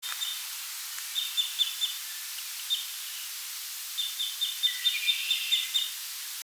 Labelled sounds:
Red Crossbill (Loxia curvirostra)
- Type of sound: call
- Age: adult
- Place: Camp Polk Meadow Preserve, Sisters, Deschutes County, Oregon, United States
- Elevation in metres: 900
- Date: 2020-02-29 09:42